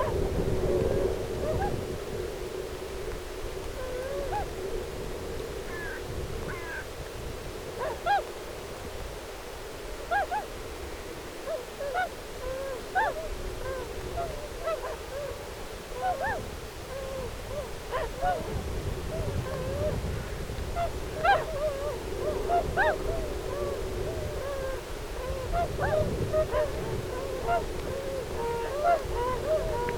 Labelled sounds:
Tundra Swan (Cygnus columbianus)